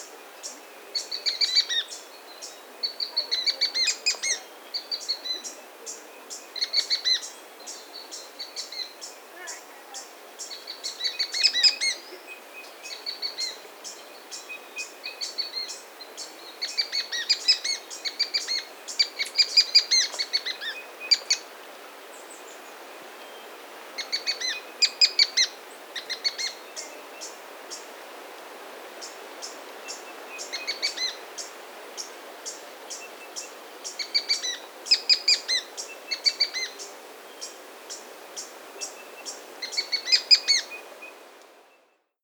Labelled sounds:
Rusty-headed Spinetail (Synallaxis fuscorufa)
- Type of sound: song
- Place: Cuchilla San Lorenzo, Sierra nevada de Santa Marta, Magdalena, Colombia
- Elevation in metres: 2600
- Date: 2018-12-03 10:00